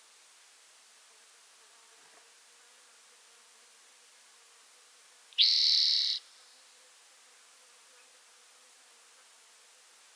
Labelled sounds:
Spotted Towhee (Pipilo maculatus)
- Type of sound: song